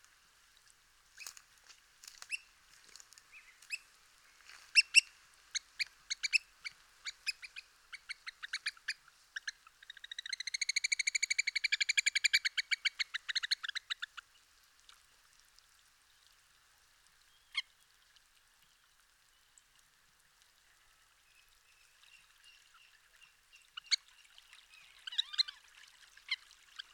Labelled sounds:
American Oystercatcher (Haematopus palliatus)
- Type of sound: call
- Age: adult
- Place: Topolobampo, Ahome, Sinaloa, Mexico
- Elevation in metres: 0
- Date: 2020-03-03 10:00
- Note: a couple on the floor with mating posture